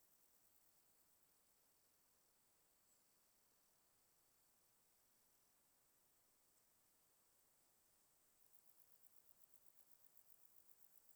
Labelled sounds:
Chorthippus binotatus
- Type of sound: calling song